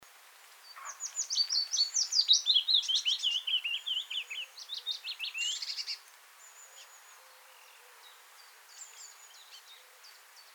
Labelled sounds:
Willow Warbler (Phylloscopus trochilus)
- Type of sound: flight call
- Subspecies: trochilus
- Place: Kelling Heath, Norfolk, England, United Kingdom
- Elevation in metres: 80
- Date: 2021-06-09 19:42